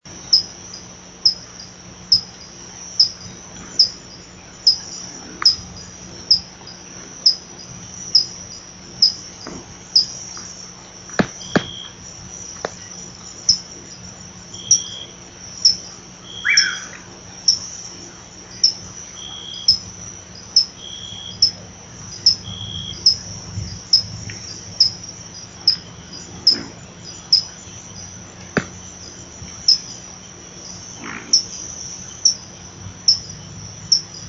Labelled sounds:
Scissor-tailed Nightjar (Hydropsalis torquata)
- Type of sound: call
- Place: Icapuí, Ceará State, Brazil
- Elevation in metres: 30
- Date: 2005-03-20 18:40